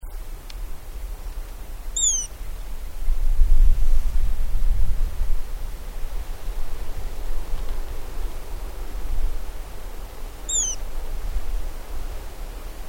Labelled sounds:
Itatiaia Spinetail (Asthenes moreirae)
- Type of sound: call
- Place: Brazil Itatiaia National Park - Agulhas Negras road, Brazil
- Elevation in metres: 1750
- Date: 1998-12-10 14:38